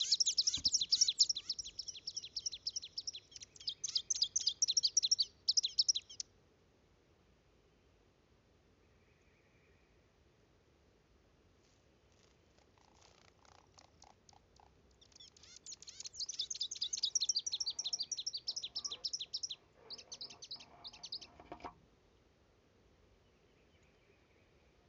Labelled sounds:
Long-tailed Reed Finch (Donacospiza albifrons)
- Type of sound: duet, song
- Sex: female, male
- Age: adult
- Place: Parque Nacional de São Joaquim, Urubici, Santa Catarina, Brazil
- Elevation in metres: 1200
- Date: 2021-10-16 15:31
- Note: Parabolic System GM01 - Mic Boya BY-M1